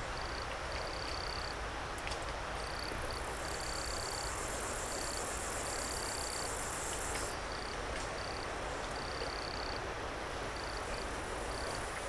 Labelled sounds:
Rufous Grasshopper (Gomphocerippus rufus)
- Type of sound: calling song